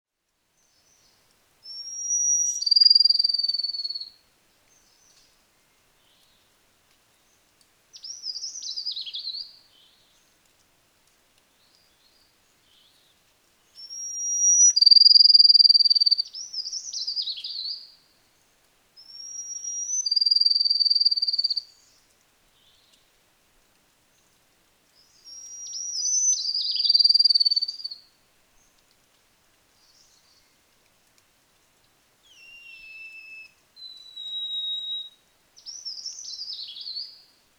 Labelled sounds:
Hume's Bush Warbler (Horornis brunnescens)
- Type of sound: song
- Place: Sau Kharak, Uttarakhand, India
- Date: 2019-04-21 14:32